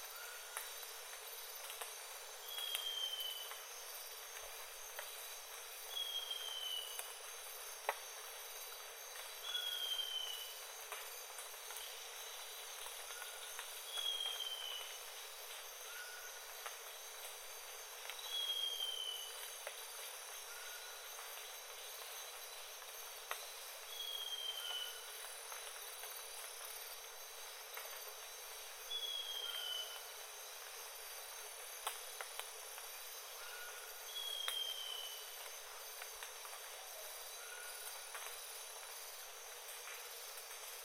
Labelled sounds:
Collared Gnatwren (Microbates collaris)
- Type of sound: song